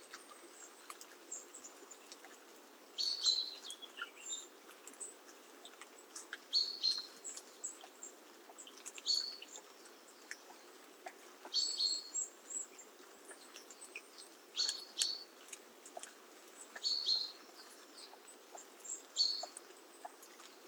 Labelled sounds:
Eurasian Nuthatch (Sitta europaea)
- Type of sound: call